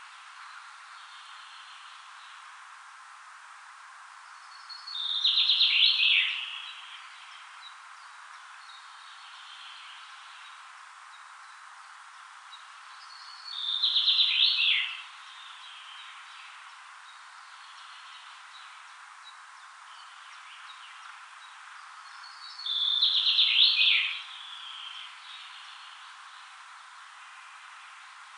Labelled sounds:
Common Chaffinch (Fringilla coelebs)
- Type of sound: song